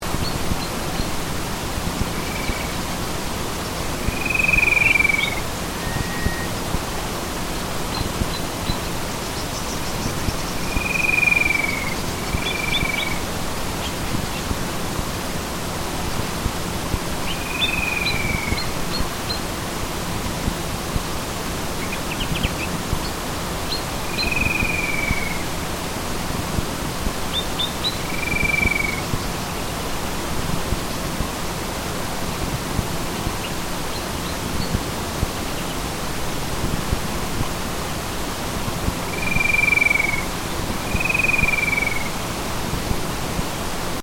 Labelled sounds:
Fan-tailed Cuckoo (Cacomantis flabelliformis)
- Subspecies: excitus
- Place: Grasberg, Freeport, Snow Mts, Papua, Indonesia
- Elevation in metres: 3800
- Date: 2000-08-04 06:29